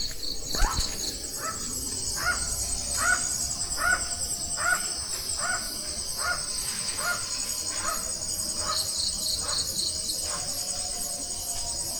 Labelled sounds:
Indian Scops Owl (Otus bakkamoena)
- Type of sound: call
- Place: Nilambur, Malappuram, Kerala, India
- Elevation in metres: 30
- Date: 2015-12-10 05:14